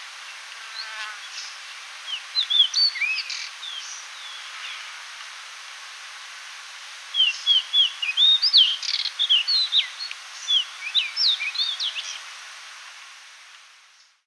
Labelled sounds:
Pied Bush Chat (Saxicola caprata)